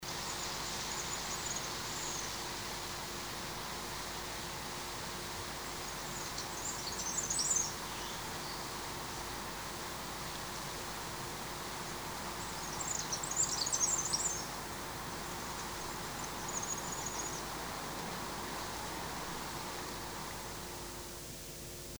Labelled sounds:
Mountain Wren (Troglodytes solstitialis)
- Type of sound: song
- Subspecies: macrourus
- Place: Cusco: 'Inca Trail' between Wynnawaynu and Machu Picchu, Peru
- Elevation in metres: 2600
- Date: 1983-07-07